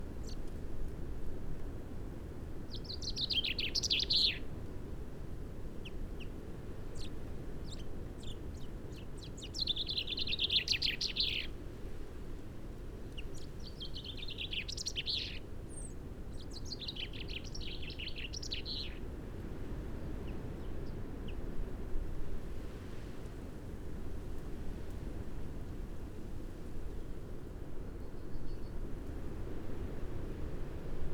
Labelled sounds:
Common Chaffinch (Fringilla coelebs)
- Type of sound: call, song
- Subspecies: coelebs
- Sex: male
- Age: adult
- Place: Ryedale District, (near West Lutton), North Yorkshire, England, United Kingdom
- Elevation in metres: 100
- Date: 2021-02-23 07:53